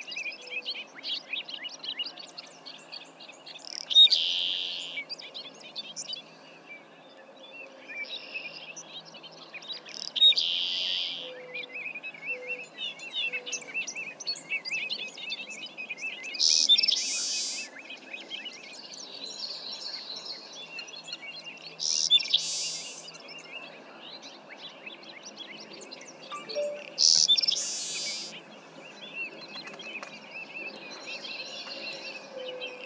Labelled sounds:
Seaside Sparrow (Ammospiza maritima)
- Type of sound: song